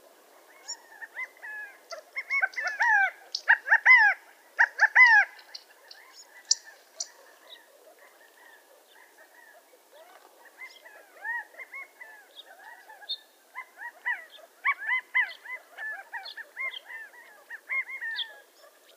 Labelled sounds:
California Quail (Callipepla californica)